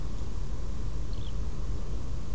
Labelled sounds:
Eurasian Skylark (Alauda arvensis)
- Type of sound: flight call, nocturnal flight call
- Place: Great Britain (near Hunmanby), North Yorkshire, England, United Kingdom
- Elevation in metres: 60
- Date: 2020-09-29 05:05